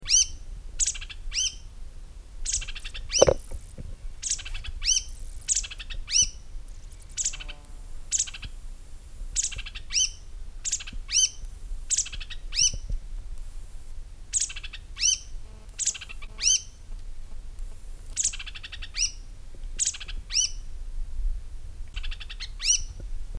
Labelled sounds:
White-whiskered Laughingthrush (Trochalopteron morrisonianum)
- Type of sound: call
- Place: Yushan National Park, Taiwan
- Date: 2008-03-15